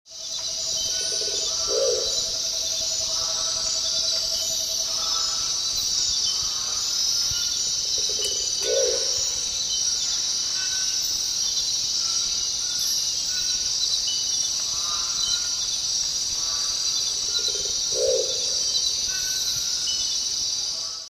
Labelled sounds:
Crested Owl (Lophostrix cristata)
- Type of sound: song
- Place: crique Limonade amont, Saül, French Guiana
- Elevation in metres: 210
- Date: 2008-03-17 00:00
- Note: amphibians in background